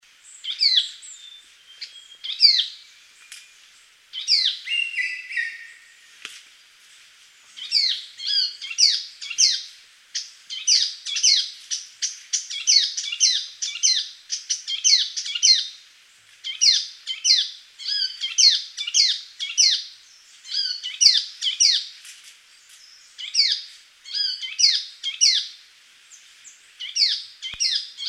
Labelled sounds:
Blue-capped Ifrit (Ifrita kowaldi)
- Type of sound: call
- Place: Pigites trail near Kumul Lodge, Enga province, Papua New Guinea
- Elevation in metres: 2800
- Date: 2007-07-04 10:46
- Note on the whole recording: Two or three birds present, most of these calls coming from just one individual. These could be the same as from previously uploaded recordings of this species, however, mark the 14min time gap